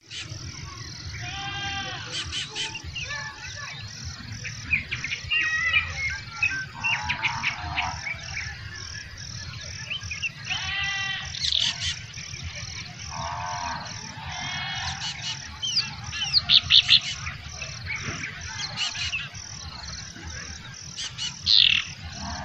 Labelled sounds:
Rattling Cisticola (Cisticola chiniana)
- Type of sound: call, song
- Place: Mandegee farm, oloitoktok, Kenya
- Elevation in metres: 1500
- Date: 2020-11-04 18:22
- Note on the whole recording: 3 birds on a fence